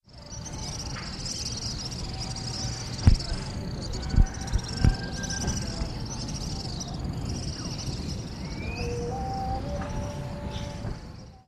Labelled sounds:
House Swift (Apus nipalensis)
- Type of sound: song
- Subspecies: furcatus
- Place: Bogor Botanical Gardens, Bogor, West Java, Indonesia
- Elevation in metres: 280
- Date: 2014-06-19 09:00